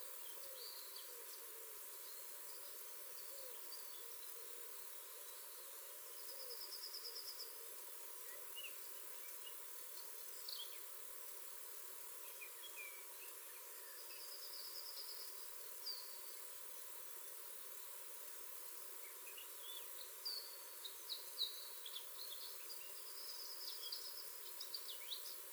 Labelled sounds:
Eurasian Blackcap (Sylvia atricapilla)
- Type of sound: song